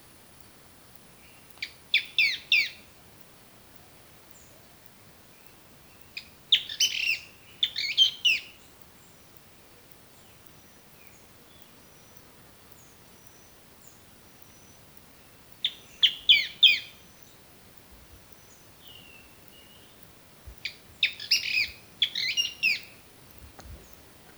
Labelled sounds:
Serra do Mar Tyrant-Manakin (Neopelma chrysolophum)
- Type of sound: song
- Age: adult
- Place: Estrada Parque, Prados, Minas Gerais, Brazil
- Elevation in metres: 1100
- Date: 2021-11-16 11:30